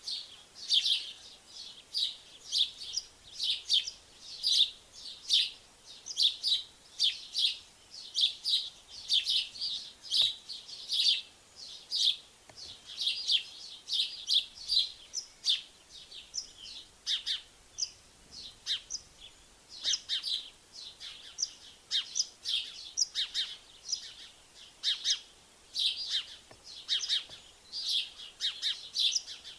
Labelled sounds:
House Sparrow (Passer domesticus)